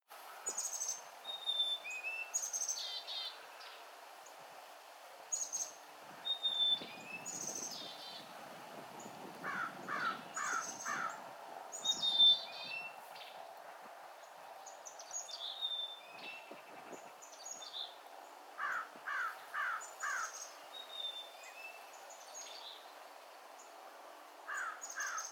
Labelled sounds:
Black-capped Chickadee (Poecile atricapillus)
- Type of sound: call, song
- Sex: female, male
- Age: adult
- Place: Corrales, Sandoval County, New Mexico, United States
- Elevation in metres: 1500
- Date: 2021-05-14 08:12
- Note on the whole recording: Male and female with third male present, immediately overhead (15') in cottonwood. Calls and song. Breezy day. Used high-pass filter at 650Hz with 36dB roll-off (to reduce wind noise), and mild amplification. Recorded on cell phone, edited in Audacity